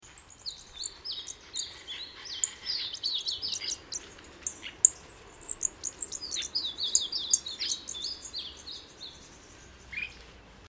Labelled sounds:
Olive Sparrow (Arremonops rufivirgatus)
- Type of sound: call
- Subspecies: sumichrasti
- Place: Zipolite, Oaxaca, Mexico
- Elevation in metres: 40
- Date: 2013-04-06 07:10
- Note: natural vocalization; 'chip' and 'seet' calls from one of a trio of birds, as well as what I believe passes for the pair excitement call in this species when that bird flew to join the other two near the ground